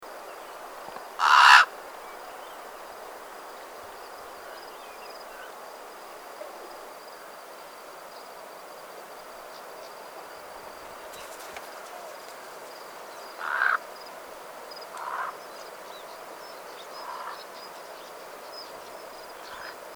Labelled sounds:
White-necked Raven (Corvus albicollis)
- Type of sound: call, flight call
- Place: Chelinda camp area, Nyika NP, Rumphi, Northern Region, Malawi
- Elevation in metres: 2300
- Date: 2015-12-01 17:37